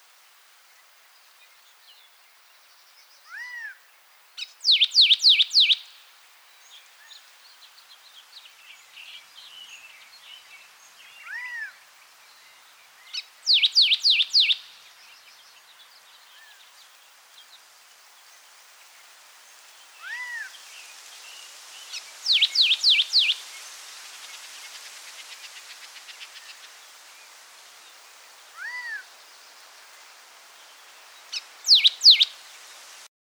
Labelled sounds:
Canyon Towhee (Melozone fusca)
- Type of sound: song